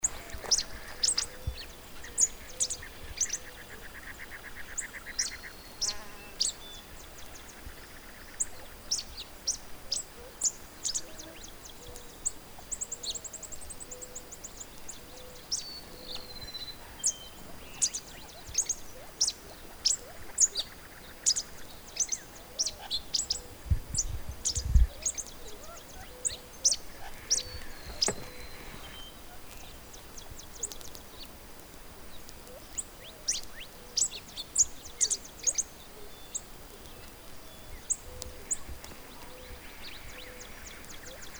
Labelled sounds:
Botteri's Sparrow (Peucaea botterii)
- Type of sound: song
- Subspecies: arizonae
- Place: Buenos Aires National Wildlife Refuge, Pima County, Arizona, United States
- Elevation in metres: 1100
- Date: 2011-08-17 18:42
- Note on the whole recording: 1st cut of this individual of three; I don't know if this is endless song or endless calling or just chatter! It does work up into the regular song at times